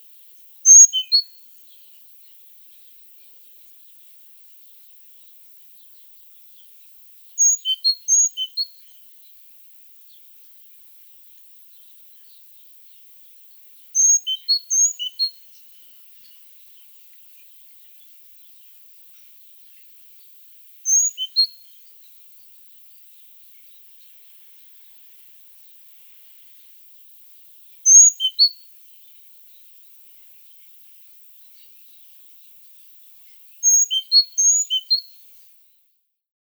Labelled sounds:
Great Tit (Parus major)
- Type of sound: call